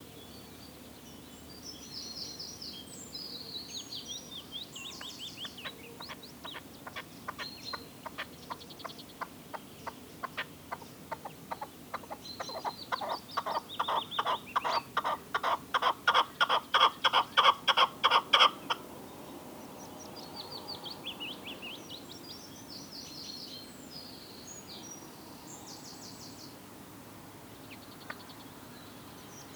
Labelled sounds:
Red-legged Partridge (Alectoris rufa)
- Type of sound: song
- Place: Brantingham, East Riding of Yorkshire, England, United Kingdom
- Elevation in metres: 70
- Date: 1981-04-18 08:00